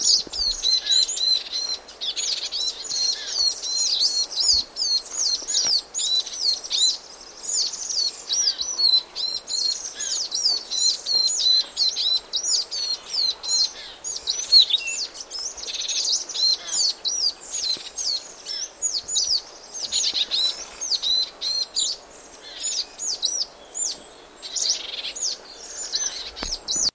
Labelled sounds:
Rufous-vented Tit (Periparus rubidiventris)
- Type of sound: call
- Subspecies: whistleri
- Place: Mengbi Shan, Maerkang-Balangshan highway, Sichuan, China
- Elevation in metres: 4100
- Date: 2015-06-03 11:00